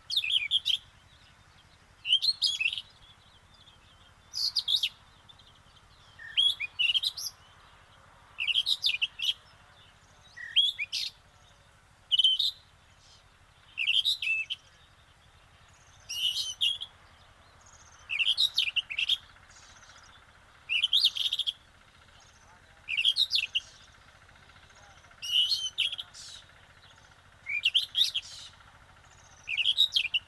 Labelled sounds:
Rufous-tailed Scrub Robin (Cercotrichas galactotes)
- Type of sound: song